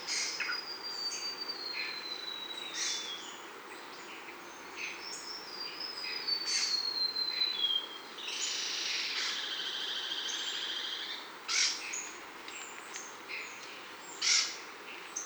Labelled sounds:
Rufous-breasted Leaftosser (Sclerurus scansor)